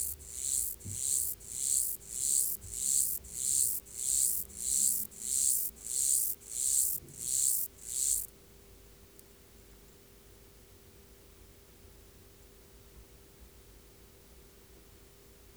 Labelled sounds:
Mottled Grasshopper (Myrmeleotettix maculatus)